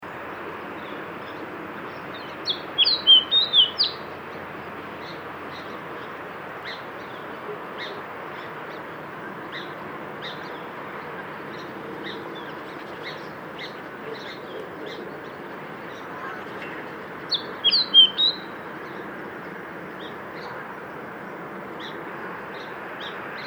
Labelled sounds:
Sooty Fox Sparrow (Passerella unalaschcensis)
- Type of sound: song
- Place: Traylor Ranch Park, Placer County, California, United States
- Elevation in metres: 130
- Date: 2016-12-06 09:22